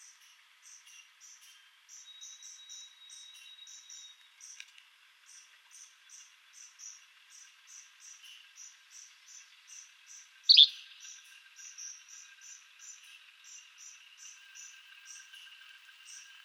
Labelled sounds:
Yellow-bellied Flycatcher (Empidonax flaviventris)
- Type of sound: song